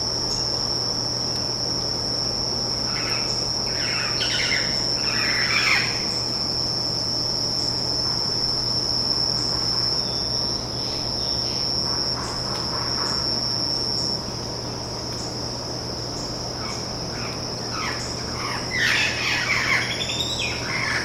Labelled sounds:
White-fronted Amazon (Amazona albifrons)
- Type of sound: call